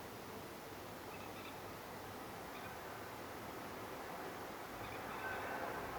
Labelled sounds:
Common Moorhen (Gallinula chloropus)
- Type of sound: nocturnal flight call
- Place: Valencia city, Comunidad Valenciana, Spain
- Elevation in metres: 10
- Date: 2020-03-28 04:11